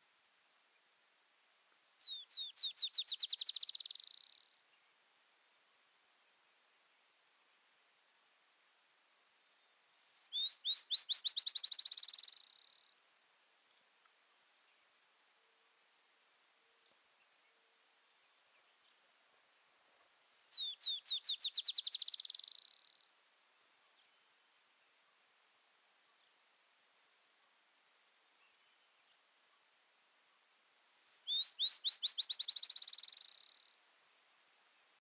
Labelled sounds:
Black-chinned Sparrow (Spizella atrogularis)
- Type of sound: song